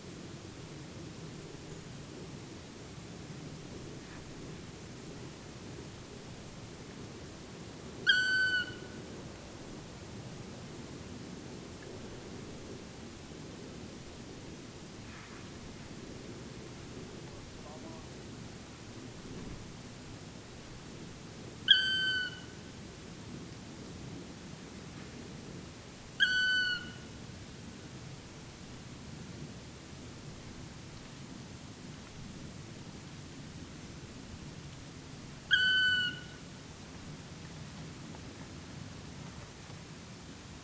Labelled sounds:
Black Woodpecker (Dryocopus martius)
- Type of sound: call